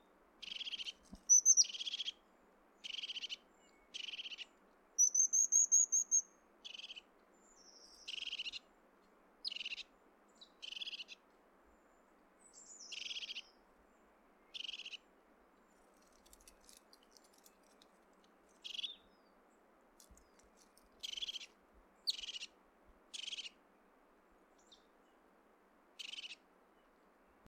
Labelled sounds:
European Crested Tit (Lophophanes cristatus)
- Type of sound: song
- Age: adult
- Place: Arrondissement de Saint-Girons (near Bethmale), Ariège, Occitanie, France
- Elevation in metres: 1400
- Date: 2021-03-22 19:30
- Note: Recorded with a Sennheiser ME66 connected to a ZOOM H4n. Singing and foraging in the beeches